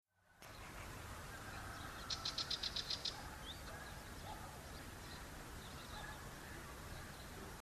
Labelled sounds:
Sardinian Warbler (Curruca melanocephala)
- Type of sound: call
- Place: Briteiros (Santo Estêvão), Guimarães, Braga, Portugal
- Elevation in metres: 130
- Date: 2020-01-12 12:14